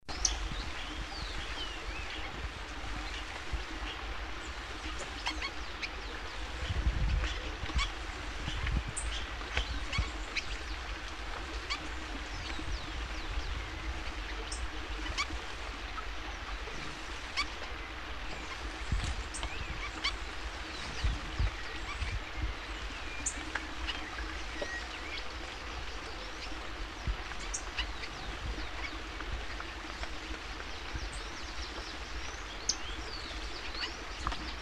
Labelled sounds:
Blue-naped Chlorophonia (Chlorophonia cyanea)
- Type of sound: call
- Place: Fazenda caetes, nr Vargem Alta, Esperito Santo, Brazil
- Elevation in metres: 1150
- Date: 2006-10-08 10:00